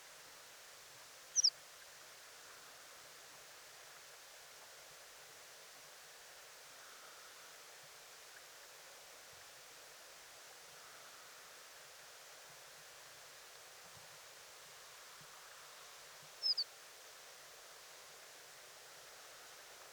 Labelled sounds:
Horned Lark (Eremophila alpestris)
- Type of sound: alarm call